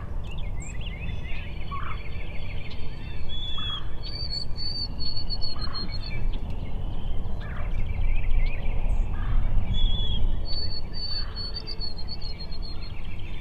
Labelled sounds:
White-throated Sparrow (Zonotrichia albicollis)
- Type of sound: song